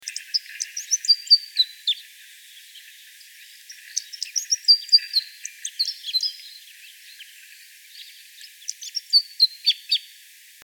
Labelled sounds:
Red Crossbill (Loxia curvirostra)
- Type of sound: song
- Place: Montezuma County, Colorado, United States
- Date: 2007-07-13 06:50
- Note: 'type 2' individual